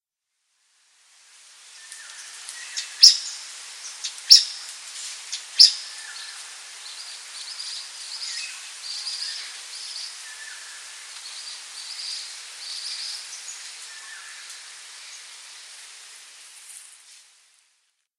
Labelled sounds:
Asian Emerald Cuckoo (Chrysococcyx maculatus)
- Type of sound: call
- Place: Singapore
- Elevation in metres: 20
- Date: 2020-03-29 13:00